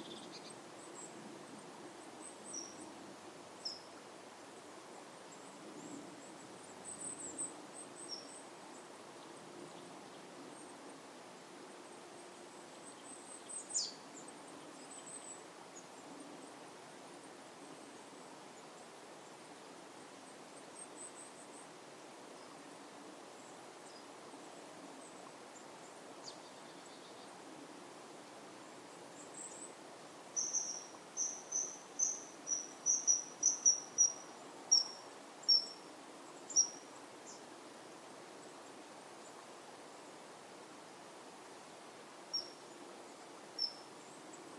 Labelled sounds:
Common Kingfisher (Alcedo atthis)
- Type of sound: flight call